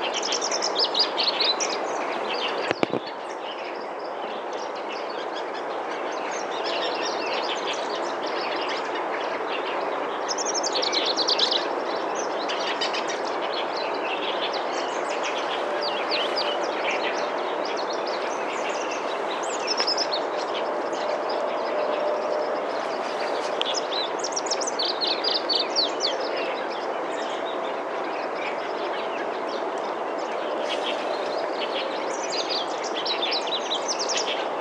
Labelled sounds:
Pallas's Leaf Warbler (Phylloscopus proregulus)
- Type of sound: song